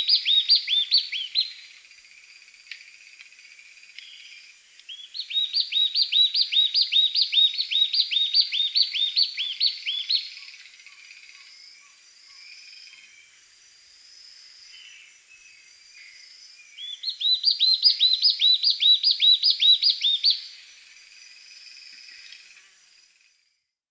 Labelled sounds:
Spot-backed Antbird (Hylophylax naevius)
- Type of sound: song